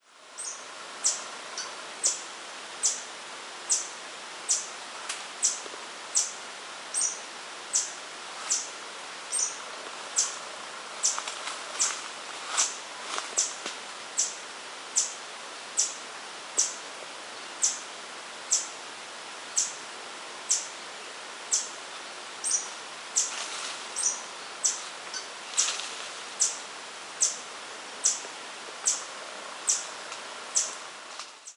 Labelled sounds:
Violet Sabrewing (Campylopterus hemileucurus)
- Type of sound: call
- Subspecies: hemileucurus
- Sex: male
- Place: Reserva del Bicentenario, Zongolica, Veracruz, Mexico
- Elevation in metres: 1500
- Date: 2019-02-17 10:30
- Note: Macho vovalizando desde una percha a media altura ±1.5m. Audio amplificado y filtro HP